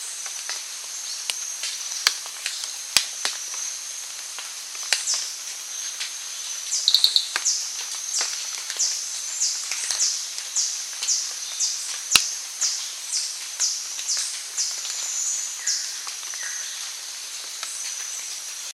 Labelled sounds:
Black-headed Tody-Flycatcher (Todirostrum nigriceps)
- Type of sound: song